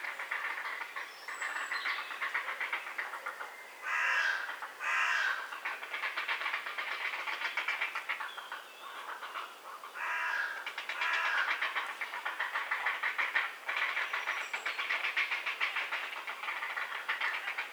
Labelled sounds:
Grey Heron (Ardea cinerea)
- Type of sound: begging call